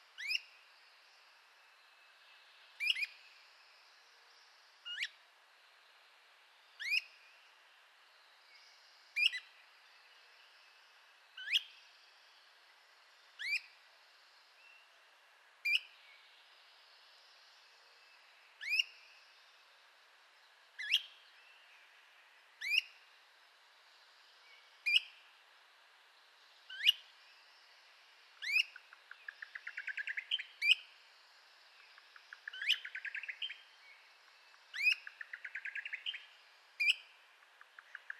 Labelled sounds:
Nutting's Flycatcher (Myiarchus nuttingi)
- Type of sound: dawn song